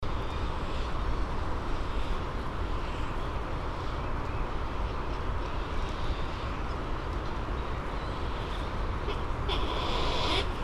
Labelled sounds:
Bonin Petrel (Pterodroma hypoleuca)
- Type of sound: call, flight call
- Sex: female, male
- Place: Sand Island Midway Atoll, United States
- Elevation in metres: 10
- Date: 2012-03-18 03:15